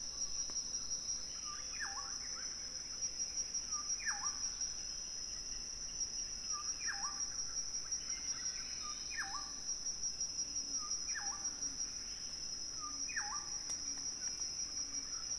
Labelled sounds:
Western Oriole (Oriolus brachyrynchus)
- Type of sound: song
- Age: adult
- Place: Sembe ETIC office, Congo (Brazzaville)
- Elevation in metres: 480
- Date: 2023-06-17 07:00
- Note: No filter, only increased volume. Bird in mid story of degraded forest, looking for insects. Clear morning